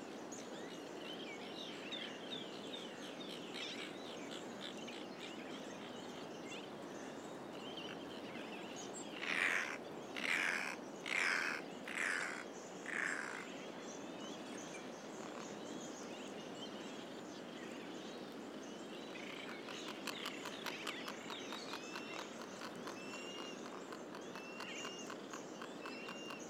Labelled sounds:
Brown Noddy (Anous stolidus)
- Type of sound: call